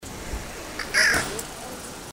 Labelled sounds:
Western Jackdaw (Coloeus monedula)
- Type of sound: call
- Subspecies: spermologus
- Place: Mirepoix, Midi-Pyrenees, France
- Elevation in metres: 300
- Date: 2011-05-14
- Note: Several around the church on the gargoyles